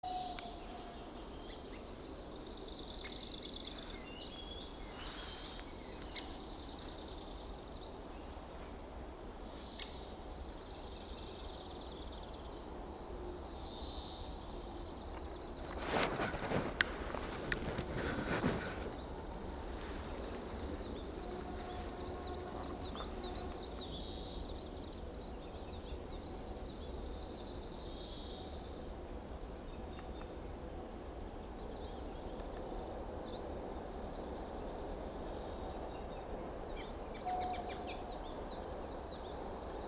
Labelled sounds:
Yellow-browed Warbler (Phylloscopus inornatus)
- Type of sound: song
- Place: Noyabrsk, Gorod Noyabr'sk, Yamalo-Nenetskiy, Russian Federation
- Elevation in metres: 110
- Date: 2018-06-12 05:30